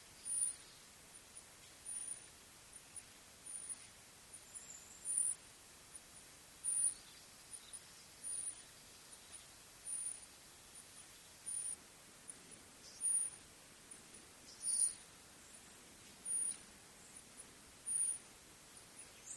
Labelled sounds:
Bornean Stubtail (Urosphena whiteheadi)
- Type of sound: song